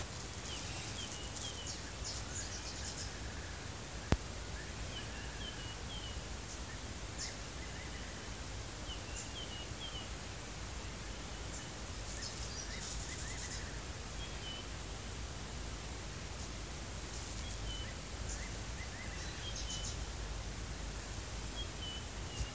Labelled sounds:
Fiery-necked Nightjar (Caprimulgus pectoralis)
- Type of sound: call
- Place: Lusaka, Lusaka Province, Zambia
- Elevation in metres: 1200
- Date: 2019-08-17 05:53
- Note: Heard calling in mixed miombo woodland and savannah grassland